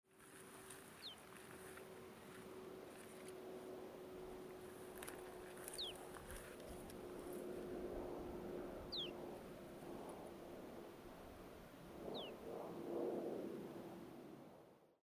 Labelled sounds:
Snow Bunting (Plectrophenax nivalis)
- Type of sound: flight call
- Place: Isle of Skye Quarry, Holmfirth, West Yorkshire, England, United Kingdom
- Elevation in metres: 420
- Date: 2014-11-04 08:15
- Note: The 'tew' call